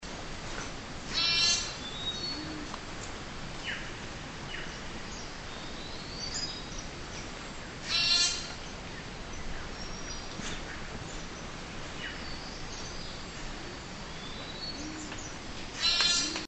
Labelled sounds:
Sulawesi Drongo (Dicrurus montanus)
- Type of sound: song
- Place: Gunung Ambang, Sulawesi, Indonesia
- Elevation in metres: 1300
- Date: 2014-10-31 06:30